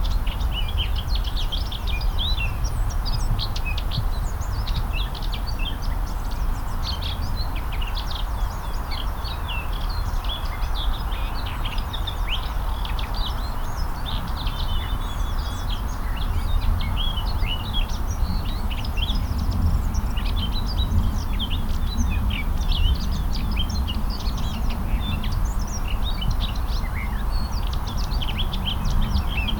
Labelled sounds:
Garden Warbler (Sylvia borin)
- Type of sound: song